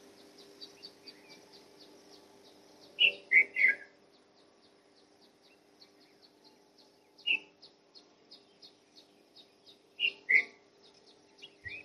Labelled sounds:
Red-vented Bulbul (Pycnonotus cafer)